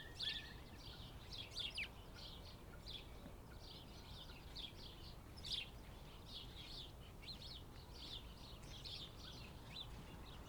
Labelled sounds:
House Sparrow (Passer domesticus)
- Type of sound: call